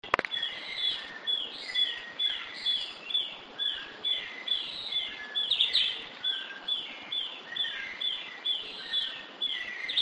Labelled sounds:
Crescent-chested Puffbird (Malacoptila striata)
- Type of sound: song
- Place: Parque Nacional da Tijuca, Rio de Janeiro-RJ, Brazil
- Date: 2007-11-09 10:30